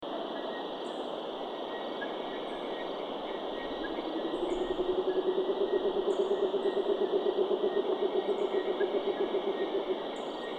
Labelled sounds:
Usambara Eagle-Owl (Bubo vosseleri)
- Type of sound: song
- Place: Irente View Cliff, Korogwe, Tanga Region, Tanzania
- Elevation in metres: 1400
- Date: 1999-09-09 03:55
- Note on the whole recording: Bird in low voice and at distance. Substantially audio-edited to bring to the fore. Recorded from my tent/sleeping bag. Timing is approximate. My notebook of that trip (trauma, trauma) was lost back then with luggage